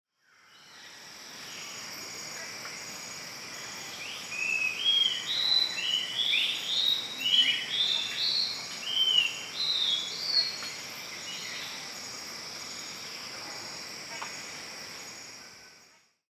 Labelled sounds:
Yellow-breasted Boatbill (Machaerirhynchus flaviventer)
- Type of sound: song
- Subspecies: albigula
- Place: near Malagufuk, Klasow Valley, Sorong, Papua Barat, Indonesia
- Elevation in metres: 100
- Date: 2019-08-17 08:30